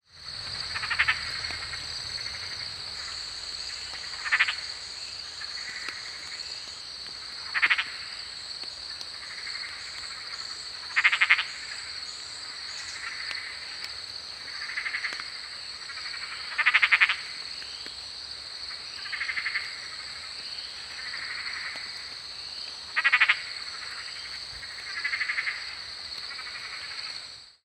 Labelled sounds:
Roth's Tree Frog (Litoria rothii)
- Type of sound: advertisement call
- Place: Julatten, Mareeba Shire, Queensland, Australia
- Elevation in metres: 400
- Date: 2020-01-16 06:00